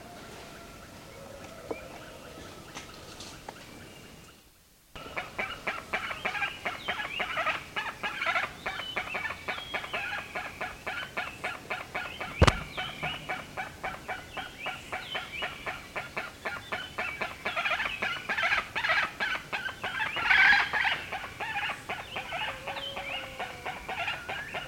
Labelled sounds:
Andean Guan (Penelope montagnii)
- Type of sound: call